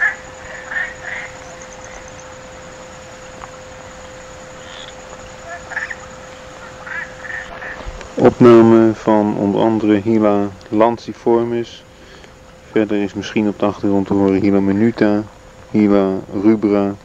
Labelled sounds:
Rocket Treefrog (Boana lanciformis)